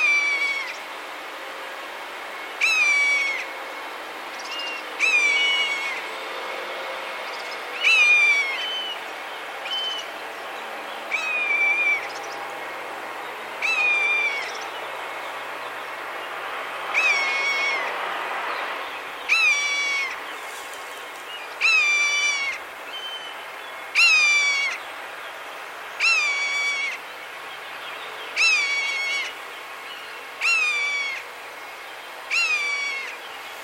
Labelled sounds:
Common Buzzard (Buteo buteo)
- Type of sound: call